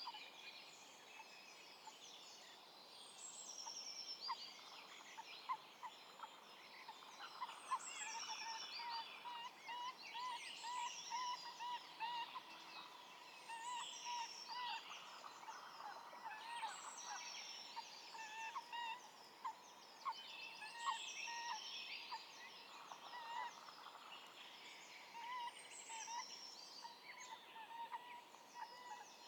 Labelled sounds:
Eurasian Coot (Fulica atra)
- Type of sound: call